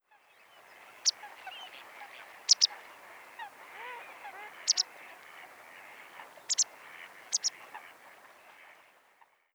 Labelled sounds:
White Wagtail (Motacilla alba)
- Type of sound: flight call
- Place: Tierra de La Bañeza (near Santa Cristina del Páramo), León, Castilla y León, Spain
- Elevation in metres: 800
- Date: 2023-12-05 12:05